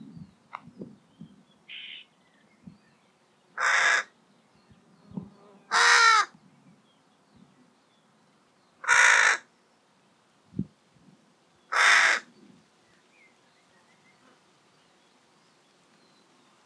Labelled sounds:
Carrion Crow (Corvus corone)
- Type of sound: begging call
- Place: Region Hannover (near Eckerde), Niedersachsen, Germany
- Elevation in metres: 60
- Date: 2019-06-10 11:40